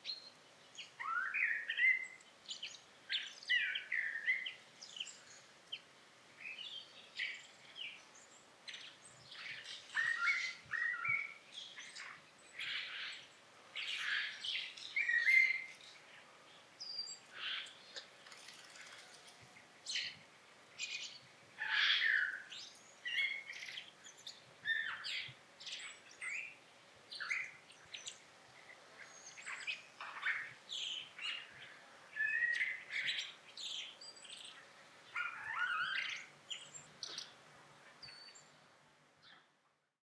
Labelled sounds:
Common Blackbird (Turdus merula)
- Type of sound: subsong